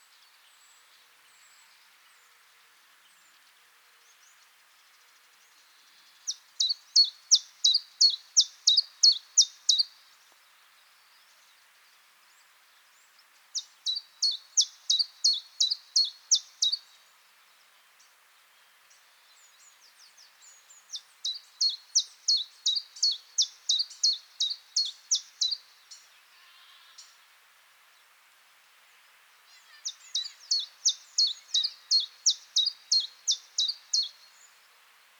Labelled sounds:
Common Chiffchaff (Phylloscopus collybita)
- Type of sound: song